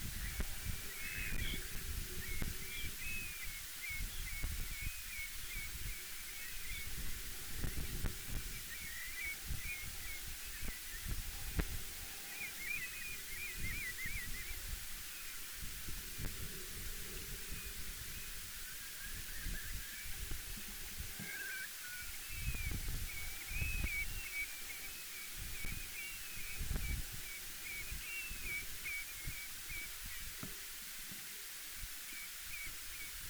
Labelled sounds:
European Golden Plover (Pluvialis apricaria)
- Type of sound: song